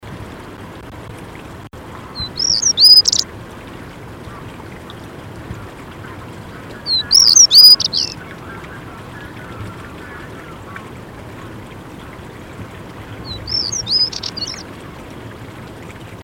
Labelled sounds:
European Stonechat (Saxicola rubicola)
- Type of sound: song
- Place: Vaagen, Sandsöy, Möre og Romsdal, Norway
- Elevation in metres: 15
- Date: 2011-04-06